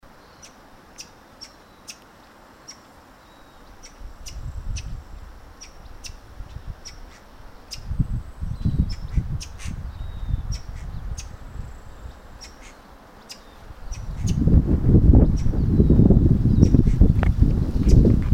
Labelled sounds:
Band-backed Wren (Campylorhynchus zonatus)
- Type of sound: call
- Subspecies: vulcanius
- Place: El Tizatillo, near Tegucigalpa, Honduras
- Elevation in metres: 1300
- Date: 2015-10-11 09:00